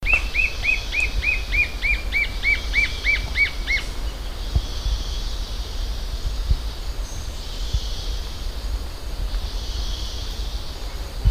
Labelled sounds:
White-flanked Antwren (Myrmotherula axillaris)
- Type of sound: song
- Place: Laguna del Lagarto Lodge, Boca Tapada, Alajuela, Costa Rica., Costa Rica
- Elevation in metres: 60
- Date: 2016-01-18 11:30